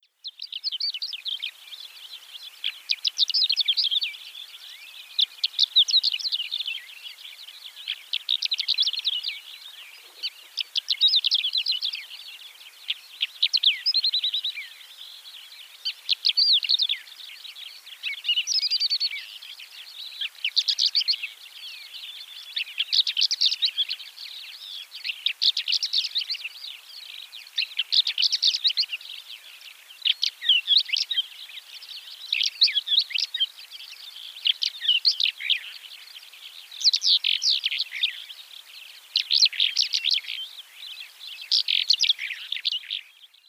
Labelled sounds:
Greater Short-toed Lark (Calandrella brachydactyla)
- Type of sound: song
- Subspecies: longipennis
- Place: Taukum desert, Almaty Province, Kazakhstan
- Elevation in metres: 400
- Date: 2014-05-16 05:00